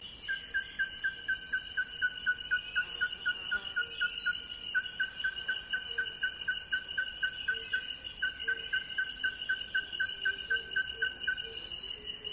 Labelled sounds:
Yellow-throated Tinkerbird (Pogoniulus subsulphureus)
- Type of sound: song
- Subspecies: chrysopygus
- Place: Parc National d'Azagny, Ivory Coast
- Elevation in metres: 10
- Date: 2016-09-17 08:20